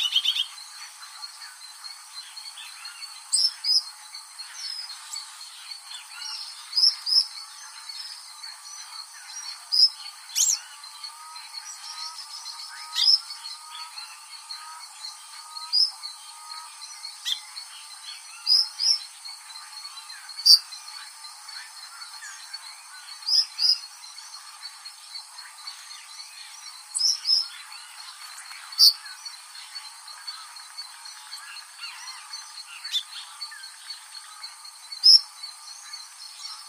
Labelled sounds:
Violaceous Euphonia (Euphonia violacea)
- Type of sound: call